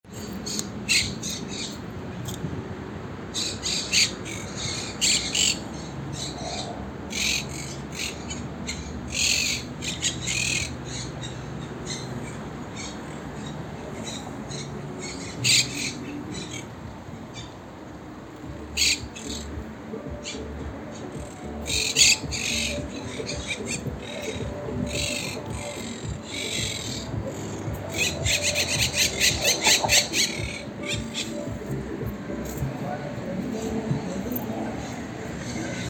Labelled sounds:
Monk Parakeet (Myiopsitta monachus)
- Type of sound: call
- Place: Área Metropolitalitana y Corredor del Henares (near Madrid), Madrid, Comunidad de Madrid, Spain
- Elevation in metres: 700
- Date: 2020-07-24 11:35